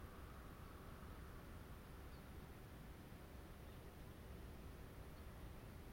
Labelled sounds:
Ortolan Bunting (Emberiza hortulana)
- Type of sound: flight call
- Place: Gumery, Aube, Grand Est, France
- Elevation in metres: 100
- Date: 2019-08-14 04:30
- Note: possibly the twe of an Ortolan bunting ?